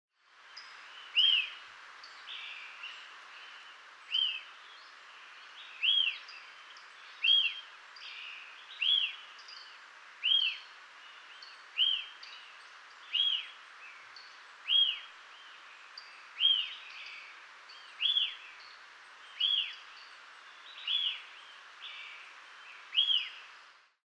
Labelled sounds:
Chilean Elaenia (Elaenia chilensis)